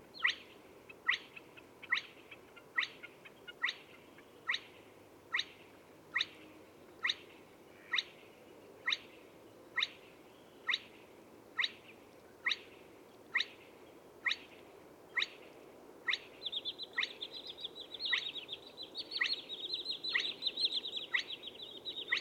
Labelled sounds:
Spotted Crake (Porzana porzana)
- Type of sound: song